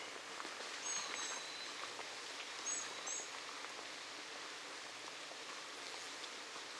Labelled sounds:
Spotted Flycatcher (Muscicapa striata)
- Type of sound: alarm call, call, thin call
- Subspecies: neumanni
- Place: Tugrug, Mankhan, Khovd, Mongolia
- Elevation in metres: 1300
- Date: 2022-08-26 09:00